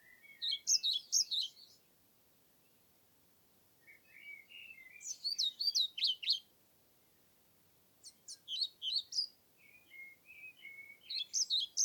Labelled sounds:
European Pied Flycatcher (Ficedula hypoleuca)
- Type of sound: song